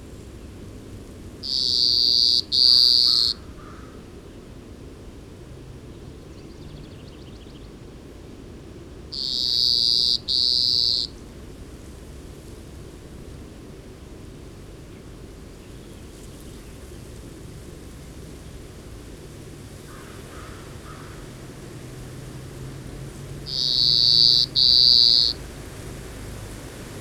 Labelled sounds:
Clay-colored Sparrow (Spizella pallida)
- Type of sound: song
- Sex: male
- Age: adult
- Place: Mont Royal Cemetery, Montréal, Québec, Canada
- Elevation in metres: 160
- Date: 2023-06-27 12:30
- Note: A (slightly) out of range individual that has been present at this location for several days. Rather uncommon in the East here and somewhat rare to show up on the island of Montreal. I believe this individual is the first record at this specific location (Mont Royal Cemetery) in 6 years. Habitat is mostly open graveyard with some trees and bushes sprinkled throughout. The bird sings from either in a tree or the top of tall gravestones (about 3 meters tall?) and has been staying in a very small restricted area of the cemetery despite similar habitat throughout. The bird sang two song types: a 2 buzz song and a multi-buzz song. This recording is the 2 buzz version. No filters applied, normalized to -3dB